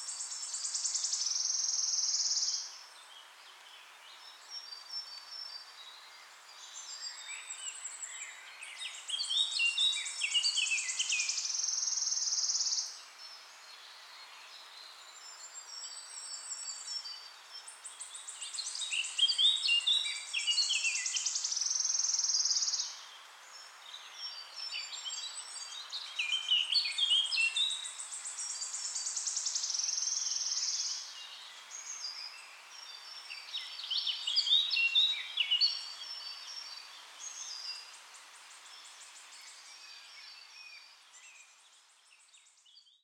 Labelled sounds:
Wood Warbler (Phylloscopus sibilatrix)
- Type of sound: song